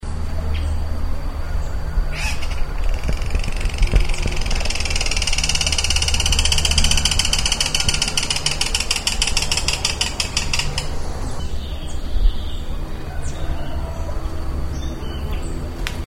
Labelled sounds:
Squirrel Cuckoo (Piaya cayana)
- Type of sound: song
- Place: Laguna de Pedro Palo (cundinamarca), Colombia
- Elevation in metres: 1900
- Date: 2009-08-16 08:00